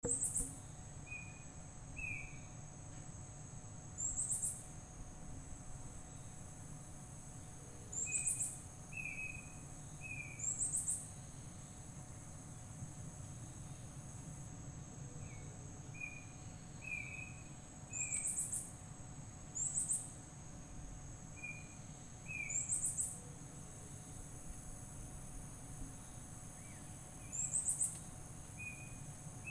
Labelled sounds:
Charming Hummingbird (Polyerata decora)
- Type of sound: m male
- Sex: male
- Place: Aguirre Costa Rica., Costa Rica
- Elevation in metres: 300
- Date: 2015-02-12 07:00